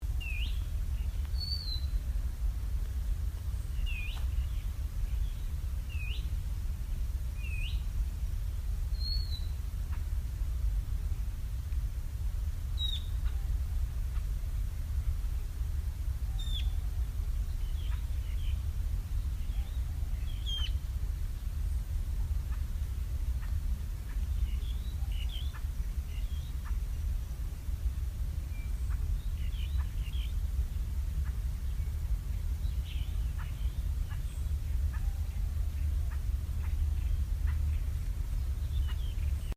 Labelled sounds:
Siberian Rubythroat (Calliope calliope)
- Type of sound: call
- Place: Doumen-Hiking Trail, Kinmen, Taiwan
- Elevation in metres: 40
- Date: 2016-12-18 13:00
- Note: Many kinds of calls